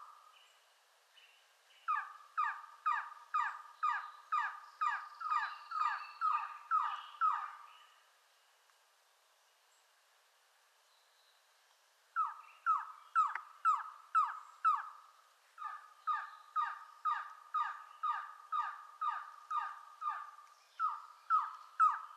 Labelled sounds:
Mountain Trogon (Trogon mexicanus)
- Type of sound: song